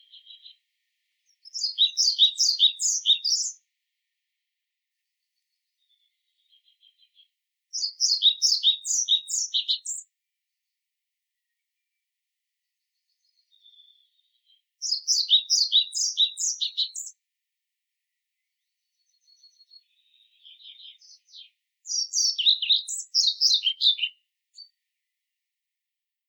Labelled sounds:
European Pied Flycatcher (Ficedula hypoleuca)
- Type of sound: song